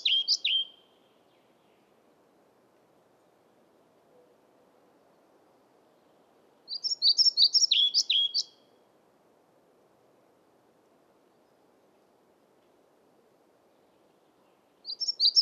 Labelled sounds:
European Pied Flycatcher (Ficedula hypoleuca)
- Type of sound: song